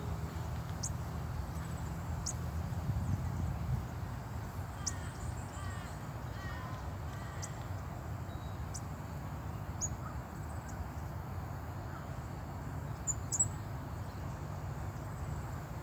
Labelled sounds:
Superb Fairywren (Malurus cyaneus)
- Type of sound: song
- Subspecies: cyanochlamys
- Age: adult
- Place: Bicentennial Park, Australia Ave (near Sydney Olympic Park), City of Parramatta Council, New South Wales, Australia
- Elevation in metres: 10
- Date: 2022-03-21 08:50